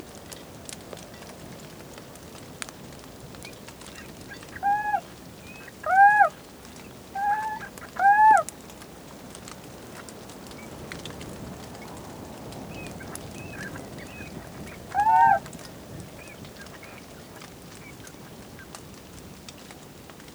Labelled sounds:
Little Owl (Athene noctua)
- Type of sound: call